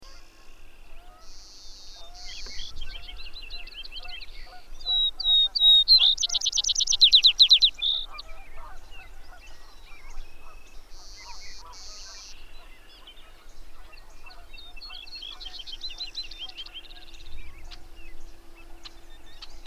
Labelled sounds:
Vesper Sparrow (Pooecetes gramineus)
- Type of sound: song
- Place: 3 km south of Fishing Lake, SK, Canada
- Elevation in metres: 3
- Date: 2013-05-21 06:59
- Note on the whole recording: good recording. Recorded on a Marantz PMD661 recorder using a Sennheiser ME66 microphone